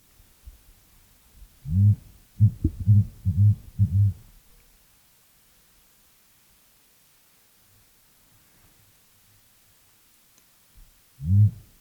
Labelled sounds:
Dusky Grouse (Dendragapus obscurus)
- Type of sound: booming, toot
- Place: Oroville, Okanogan County, Washington, United States
- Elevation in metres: 1000
- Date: 2019-04-29 20:00